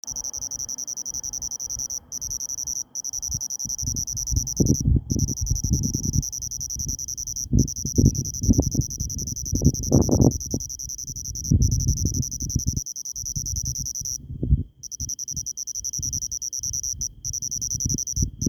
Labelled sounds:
Svercus palmetorum
- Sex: male
- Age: adult
- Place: Arrondissement de Sartène (near Lecci), Corse-du-Sud, Corse, France
- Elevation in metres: 70
- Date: 2022-09-21 21:30